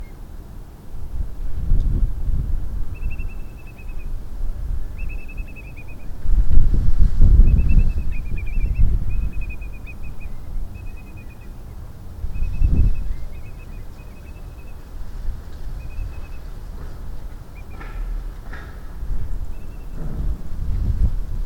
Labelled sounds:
Eurasian Whimbrel (Numenius phaeopus)
- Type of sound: nocturnal flight call
- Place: Kortrijk, West-Vlaanderen, Vlaanderen, Belgium
- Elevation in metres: 20
- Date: 2020-07-24 00:10